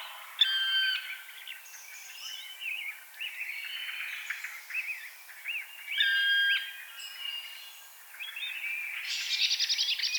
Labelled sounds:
Black Woodpecker (Dryocopus martius)